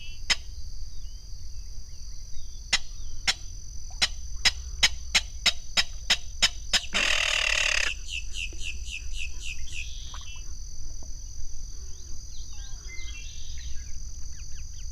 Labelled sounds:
King Rail (Rallus elegans)
- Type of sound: call